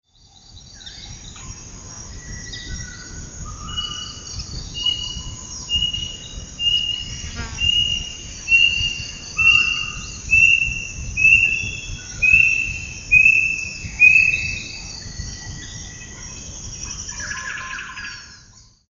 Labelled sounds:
Rusty-breasted Cuckoo (Cacomantis sepulcralis)
- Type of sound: song
- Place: Upper Maruwai catchment, Central Kalimantan, Indonesia
- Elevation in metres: 300
- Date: 2006-03-08 6:40
- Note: Lightly logged mixed dipterocarp forest edge